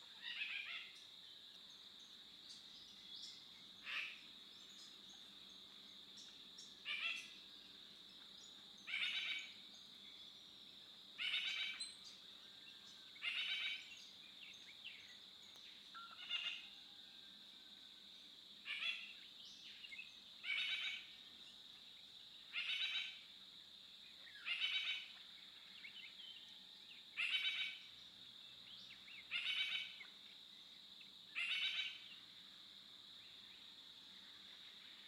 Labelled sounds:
Norfolk Parakeet (Cyanoramphus cookii)
- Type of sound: call